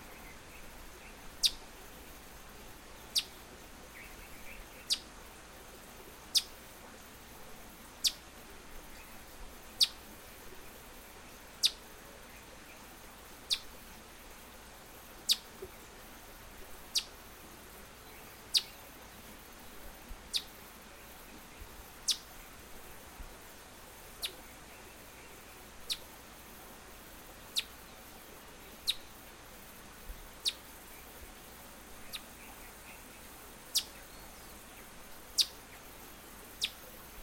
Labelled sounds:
Ruby-crowned Tanager (Tachyphonus coronatus)
- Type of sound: call